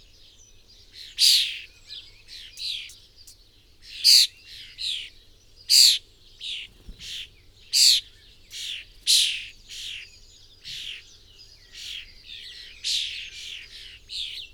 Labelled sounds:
Common Starling (Sturnus vulgaris)
- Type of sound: call